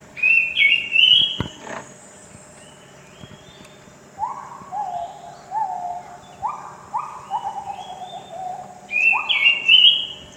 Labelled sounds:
White-chested Babbler (Pellorneum rostratum)
- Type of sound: song
- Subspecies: macropterum
- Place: Malaysia Lower Kinabatangan River, Sabah, Borneo, Malaysia
- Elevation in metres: 0
- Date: 2009-07-15 10:35